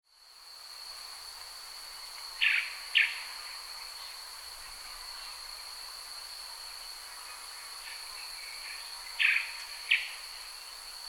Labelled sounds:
Yellow-whiskered Greenbul (Eurillas latirostris)
- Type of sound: call
- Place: Ruhija, Bwindi Impenetrable Forest, Kisoro, Western Region, Uganda
- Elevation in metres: 2400
- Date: 2015-02-25 13:55